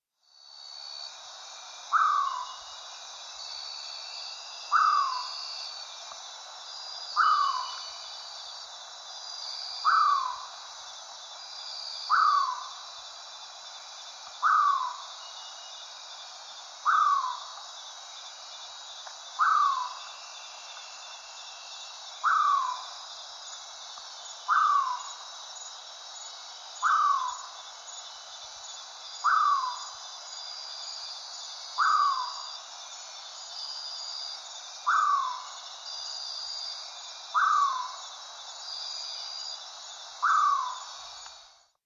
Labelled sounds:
Ocellated Poorwill (Nyctiphrynus ocellatus)
- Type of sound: song
- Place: Pantiacolla Lodge, Madre de Dios, Peru
- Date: 2009-07-27 18:00
- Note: ID certainty 100%. (Archiv. tape 545 side A track 103 seq. A)